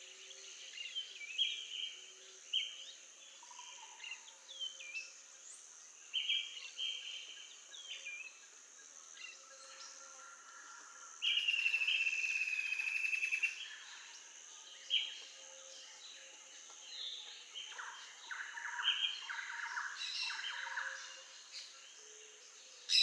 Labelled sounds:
Straight-billed Woodcreeper (Dendroplex picus)
- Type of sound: song